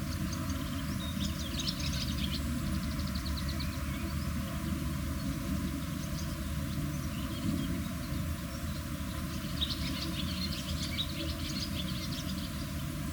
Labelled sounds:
Barn Swallow (Hirundo rustica)